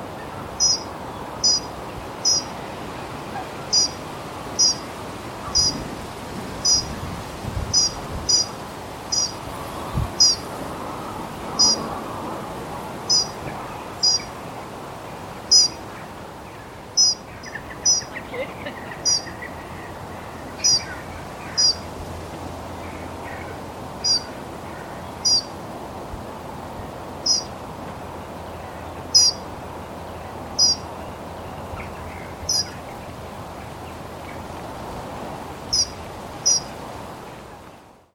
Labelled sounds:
Dunnock (Prunella modularis)
- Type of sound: call